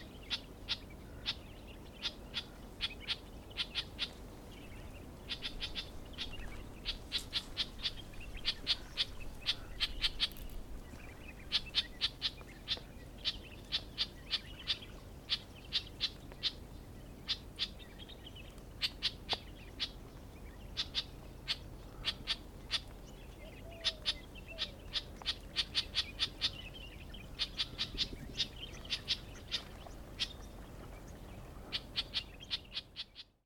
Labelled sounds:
Clamorous Reed Warbler (Acrocephalus stentoreus)
- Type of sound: call